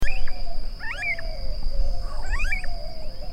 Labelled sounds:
Smooth-billed Ani (Crotophaga ani)
- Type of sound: call
- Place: Laguna Cartagena WR, Lajas, Puerto Rico
- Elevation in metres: 10
- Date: 2014-03-10 08:03
- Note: Very brief cut of 2 strophes of typical rising whereep call. Habitat is wetland reserve amid dry tropical forest/agricultural area